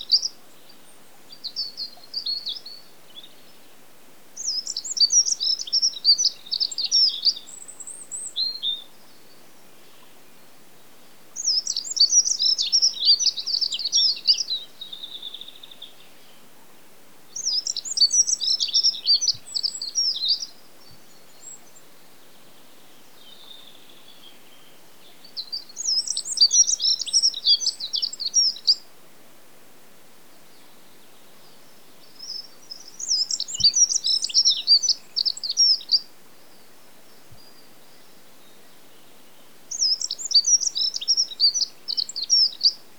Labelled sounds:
Dunnock (Prunella modularis)
- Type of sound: song